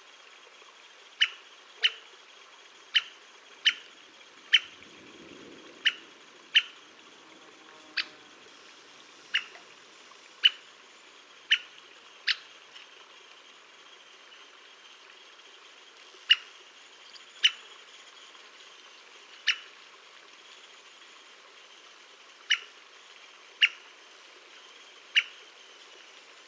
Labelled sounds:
American Three-toed Woodpecker (Picoides dorsalis)
- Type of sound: call